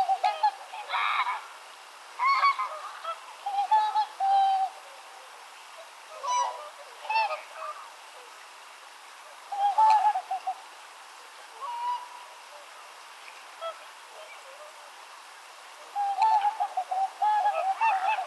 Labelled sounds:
Whooper Swan (Cygnus cygnus)